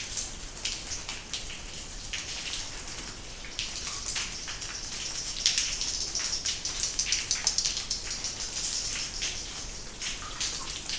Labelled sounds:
White-rumped Swiftlet (Aerodramus spodiopygius)
- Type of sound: echolocation clicks